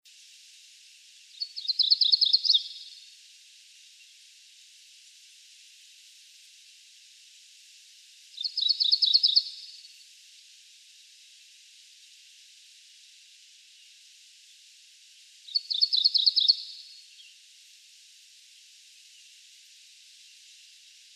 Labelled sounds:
MacGillivray's Warbler (Geothlypis tolmiei)
- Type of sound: song
- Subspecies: monticola
- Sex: male
- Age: adult
- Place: Kingston Canyon, Toiyabe Range, Nevada, United States
- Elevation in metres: 2100
- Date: 2018-06-06 04:38
- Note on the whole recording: not seen; from 1m shrubbery just outside the riparian; wind and stream; song at dawn; individual no 1 recorded on this date